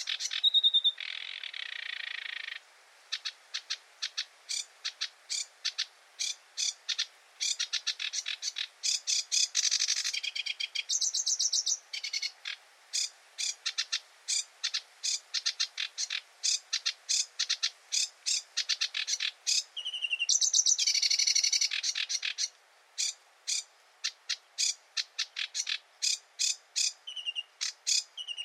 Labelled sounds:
Sedge Warbler (Acrocephalus schoenobaenus)
- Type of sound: song